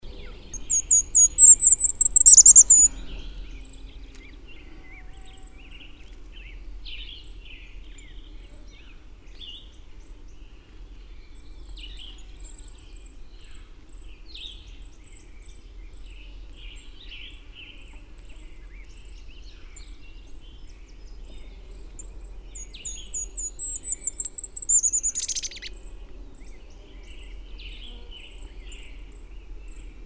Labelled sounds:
Golden-crowned Kinglet (Regulus satrapa)
- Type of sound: song
- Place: Carman Valley, Sierra County, California, United States
- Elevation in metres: 1500
- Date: 2000-06-14 08:05
- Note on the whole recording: one bird on mic, with small family group of same species off mic - 3-4m above ground in pines